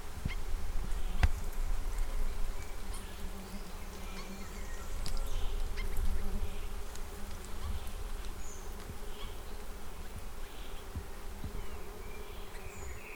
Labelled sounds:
Blue-naped Chlorophonia (Chlorophonia cyanea)
- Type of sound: song